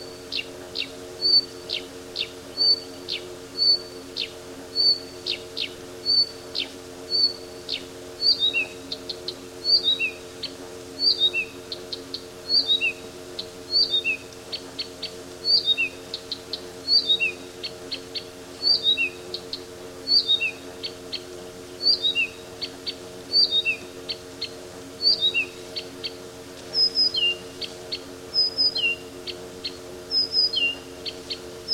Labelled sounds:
Blyth's Reed Warbler (Acrocephalus dumetorum)
- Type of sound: song